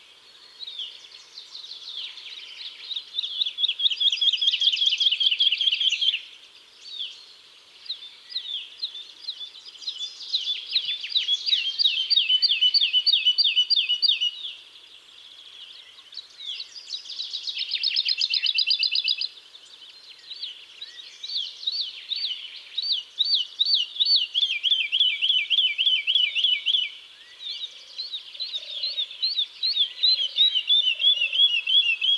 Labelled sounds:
Woodlark (Lullula arborea)
- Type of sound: song